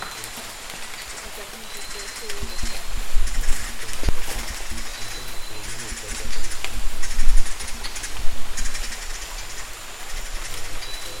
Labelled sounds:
Buff-breasted Wren (Cantorchilus leucotis)
- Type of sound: alarm call
- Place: Santuario de fauna y flora los Colorados, San Juán Nepomuceno, Bolívar, Colombia
- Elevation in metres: 260
- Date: 2017-08-06 08:30
- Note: One individual heard foraging aboveground into forest interior of dry forest near a creek. Recording distance was probably 10 meters